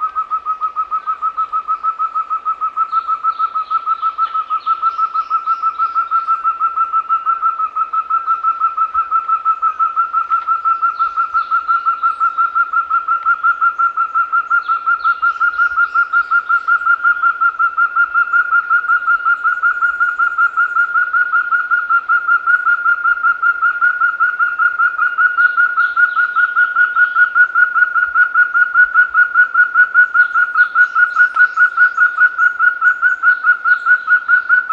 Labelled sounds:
Barred Antthrush (Chamaeza mollissima)
- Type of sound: song